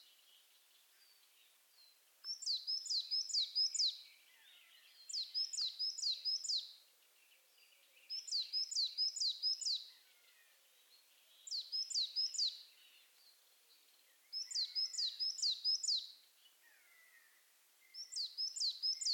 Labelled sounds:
Coal Tit (Periparus ater)
- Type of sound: song